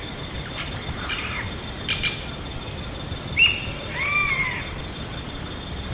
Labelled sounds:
Squirrel Cuckoo (Piaya cayana)
- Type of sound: song
- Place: PP Urugua-i, Misiones, Argentina
- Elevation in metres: 320
- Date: 2018-12-03 07:00